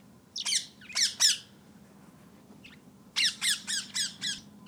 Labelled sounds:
Rose-ringed Parakeet (Psittacula krameri)
- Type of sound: flight call
- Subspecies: borealis
- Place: Tal Chapar, Rajasthan, India
- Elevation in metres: 300
- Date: 2023-01-17 10:30